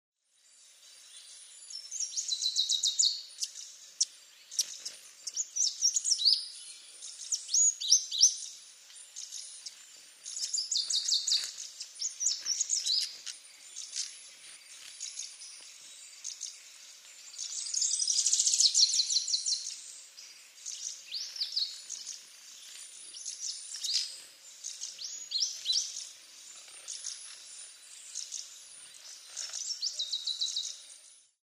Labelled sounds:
Dusky-headed Brushfinch (Atlapetes fuscoolivaceus)
- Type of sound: song
- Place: Piedra del Amor, Huila, Colombia
- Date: 2021-11-16 08:00